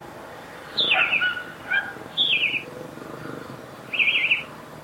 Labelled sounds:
Tropical Mockingbird (Mimus gilvus)
- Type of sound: call, imitation, imitation
- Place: Tegucigalpa, Honduras
- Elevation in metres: 1000
- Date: 2015-03-11 08:00